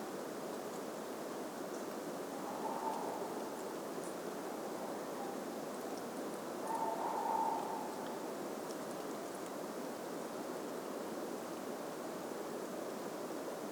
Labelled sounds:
Tawny Owl (Strix aluco)
- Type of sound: song